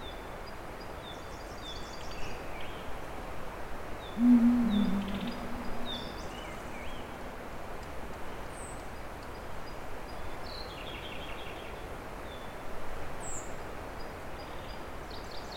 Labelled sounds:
Blakiston's Fish Owl (Bubo blakistoni)
- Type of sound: call